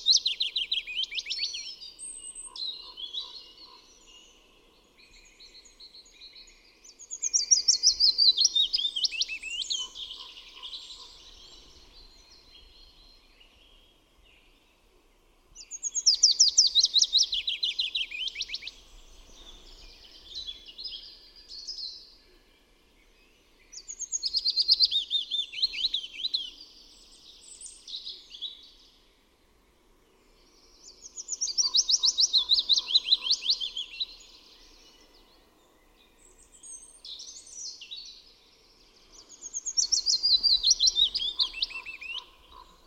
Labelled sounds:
Willow Warbler (Phylloscopus trochilus)
- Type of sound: song